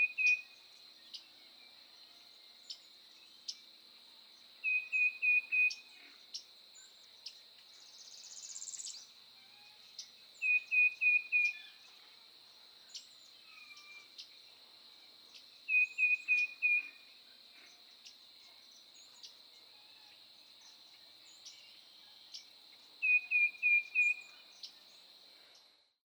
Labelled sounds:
Tufted Titmouse (Baeolophus bicolor)
- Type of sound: song